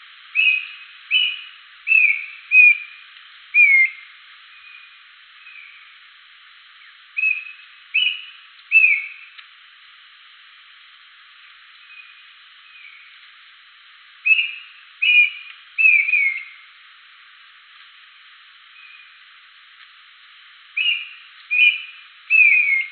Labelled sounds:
Chestnut-backed Antbird (Poliocrania exsul)
- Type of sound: song